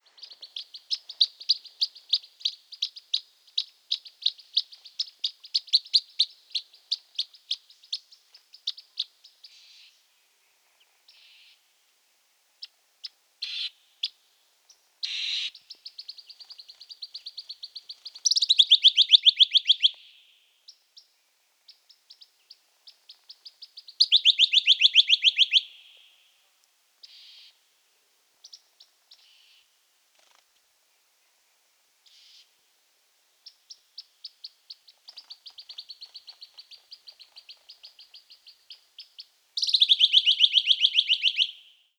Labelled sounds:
Western Rock Nuthatch (Sitta neumayer)
- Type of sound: call, song
- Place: Olba, Silifke, Mersin, Turkey
- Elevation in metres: 1000
- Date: 2020-12-22 10:20